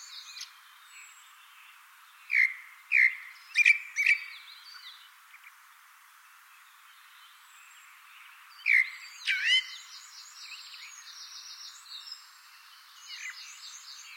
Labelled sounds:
Ring Ouzel (Turdus torquatus)
- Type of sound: song